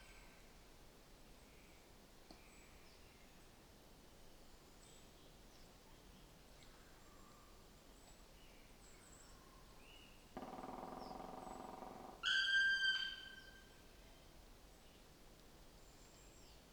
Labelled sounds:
Black Woodpecker (Dryocopus martius)